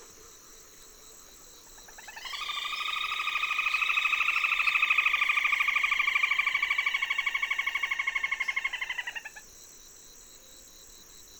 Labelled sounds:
Black-banded Crake (Laterallus fasciatus)
- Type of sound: song